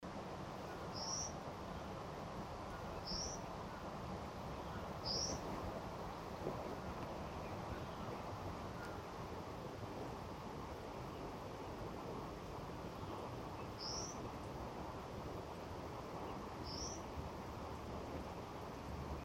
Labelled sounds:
Brown Dipper (Cinclus pallasii)
- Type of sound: call, song
- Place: Chaafi, Nainital, Uttarakhand, India
- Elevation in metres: 1300
- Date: 2017-11-25 08:12